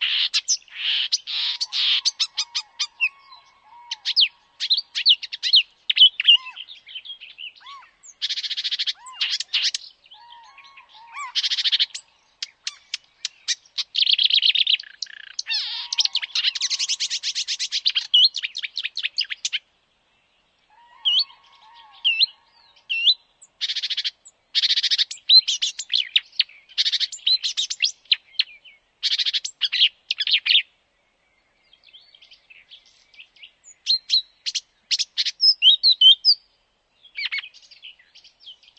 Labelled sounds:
Marsh Warbler (Acrocephalus palustris)